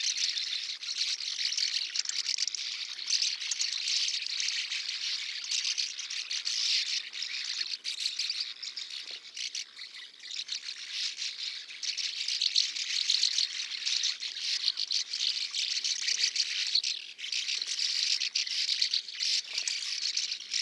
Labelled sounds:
Pale Martin (Riparia diluta)